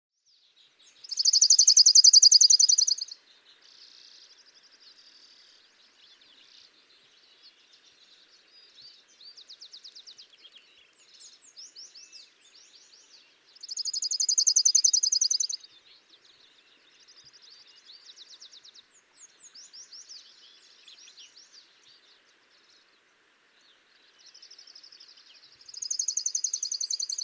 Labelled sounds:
Orange-crowned Warbler (Leiothlypis celata)
- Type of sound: song
- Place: Teller road, Nome, Alaska, United States
- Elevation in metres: 10
- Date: 2016-06-01 06:30